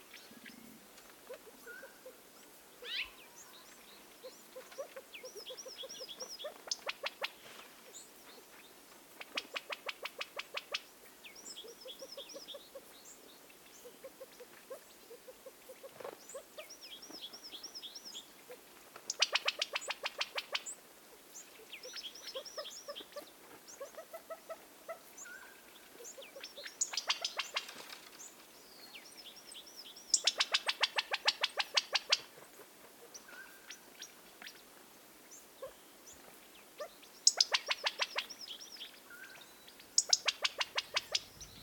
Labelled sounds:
California Quail (Callipepla californica)